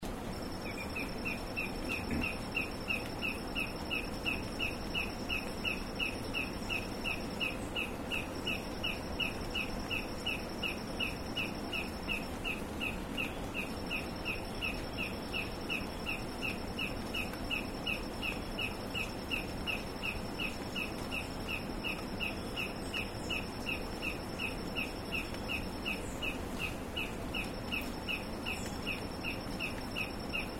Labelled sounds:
Choco Tapaculo (Scytalopus chocoensis)
- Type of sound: song
- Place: Montezuma Peak Road, Pueblo Rico, Risaralda, W Andes - Tatama National Park, Colombia
- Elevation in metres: 1300
- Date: 2011-11-10 09:00